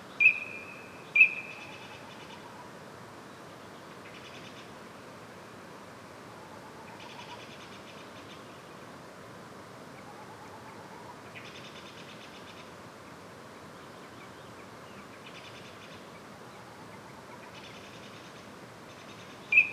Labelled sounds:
Eurasian Teal (Anas crecca)
- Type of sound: call